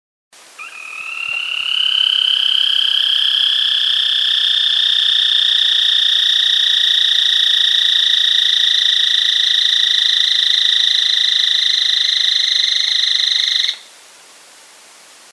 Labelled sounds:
Spillmann's Tapaculo (Scytalopus spillmanni)
- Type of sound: song
- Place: Mindo Cloudforest Reserve, San Tadeo, Pichincha, Ecuador
- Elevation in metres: 2100
- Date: 2001-04-07 06:00